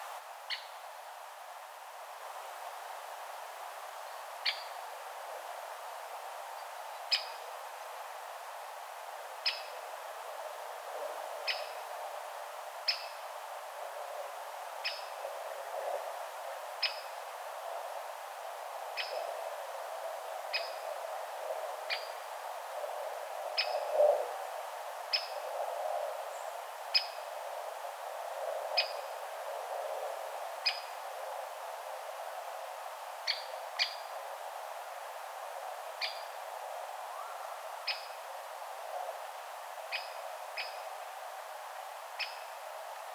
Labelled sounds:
Great Spotted Woodpecker (Dendrocopos major)
- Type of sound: call
- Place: Siebentischwald, Augsburg, Bavarian Swabia, Bavaria(negra I), Germany
- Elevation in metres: 500
- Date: 2016-01-16 16:00